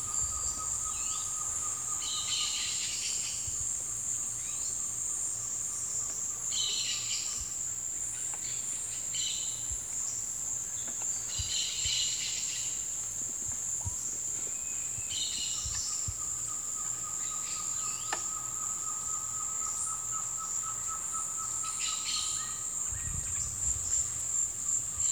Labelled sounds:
White-chinned Jacamar (Galbula tombacea)